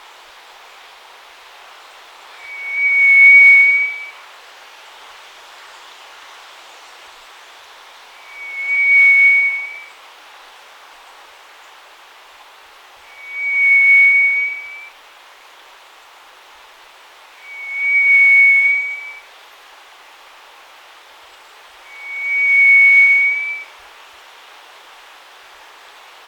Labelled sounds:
Olive Whistler (Pachycephala olivacea)